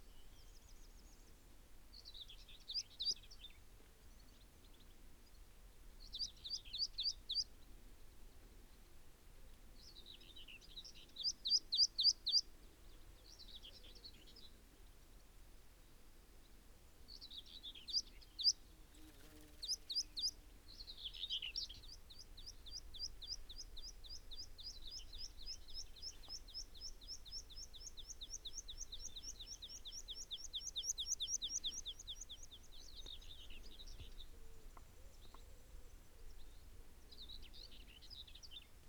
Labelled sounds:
Meadow Pipit (Anthus pratensis)
- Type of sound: song
- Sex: male
- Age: adult
- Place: Ryedale District (near West Heslerton), North Yorkshire, England, United Kingdom
- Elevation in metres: 170
- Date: 2021-07-03 06:18
- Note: Meadow pipit song ... dpa 4060s in parabolic to MIxPre3 ... not edited ... background noise